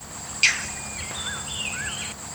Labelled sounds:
Striated Heron (Butorides striata)
- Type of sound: flight call
- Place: Peninsular Malaysia (near Kuala Selangor), Selangor, Malaysia
- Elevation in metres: 10
- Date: 1984-04-23 09:00
- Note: One flying over canal at edge of mangroves